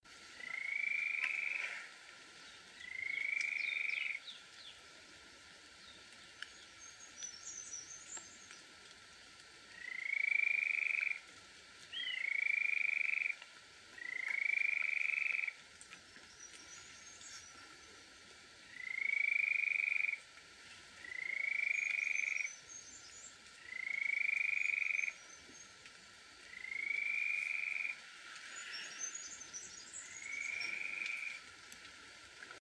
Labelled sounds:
Pale-bellied Tapaculo (Scytalopus griseicollis)
- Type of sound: song
- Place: Bogotá, Cerros orientales, Pico Águila, Senderos NE a SE de Monserrate, Colombia
- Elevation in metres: 2750
- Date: 2020-06-28 06:05